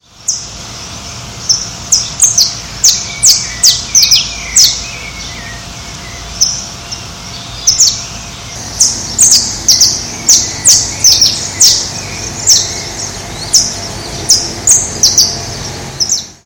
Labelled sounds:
Saffron Finch (Sicalis flaveola)
- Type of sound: song
- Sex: male
- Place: Comandatuba Island, Una, Bahia, Brazil
- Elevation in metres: 0
- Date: 2013-01-24 08:00